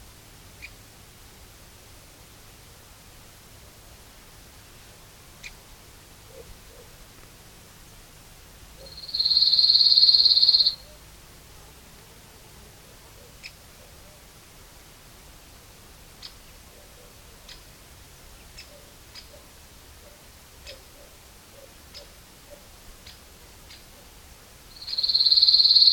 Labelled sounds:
Cirl Bunting (Emberiza cirlus)
- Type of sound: song